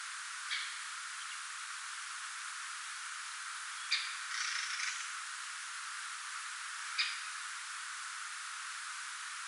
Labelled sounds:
Mistle Thrush (Turdus viscivorus)
- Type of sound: alarm call
- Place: Siebentischwald, Augsburg, Bavarian Swabia, Bavaria, Germany
- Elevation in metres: 500
- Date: 2014-10-18 12:00